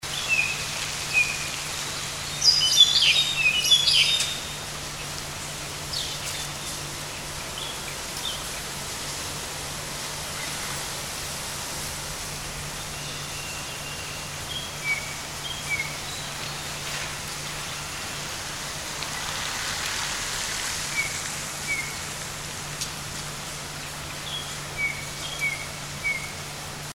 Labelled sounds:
Black-collared Starling (Gracupica nigricollis)
- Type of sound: call, song
- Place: National Taiwan University (near Daan District), Taipei City, Taiwan
- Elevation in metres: 20
- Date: 2013-05-21 09:17